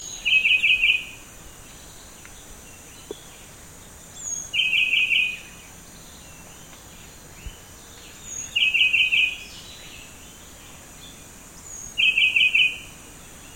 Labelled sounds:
White-breasted Wood Wren (Henicorhina leucosticta)
- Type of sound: song
- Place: Oaxaca, Mexico
- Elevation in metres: 90
- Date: 2013-07-17 08:30